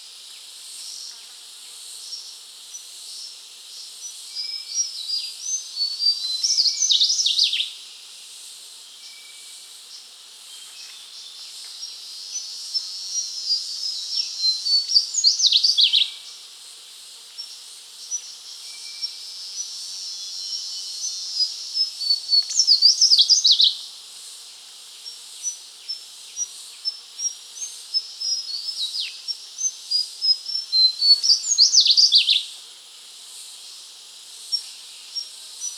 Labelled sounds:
Slaty-bellied Tesia (Tesia olivea)
- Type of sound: song